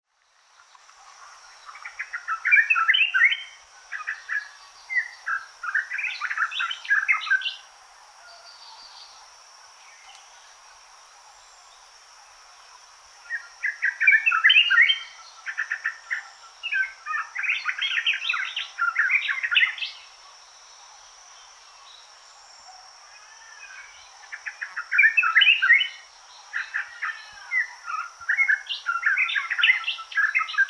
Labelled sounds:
Little Greenbul (Eurillas virens)
- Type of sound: call, song
- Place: Buhoma, Bwindi Impenetrable Forest, Uganda
- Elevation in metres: 1500
- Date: 2015-03-02 09:25